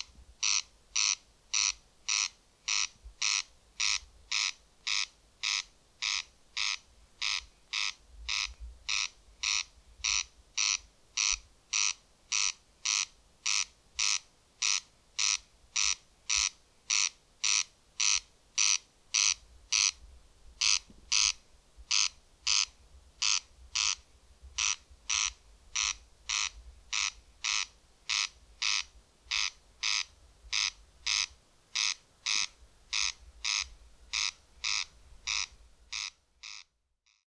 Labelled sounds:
Corn Crake (Crex crex)
- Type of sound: song